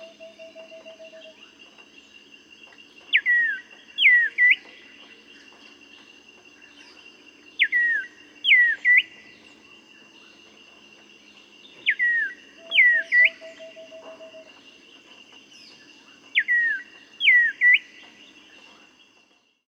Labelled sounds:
African Emerald Cuckoo (Chrysococcyx cupreus)
- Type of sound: song